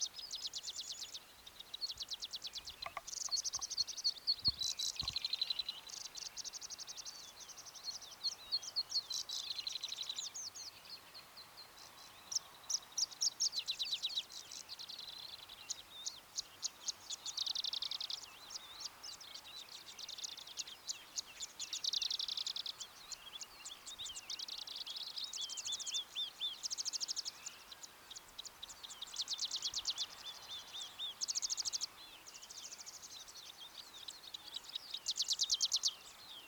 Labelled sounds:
Singing Bush Lark (Mirafra cantillans)
- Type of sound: song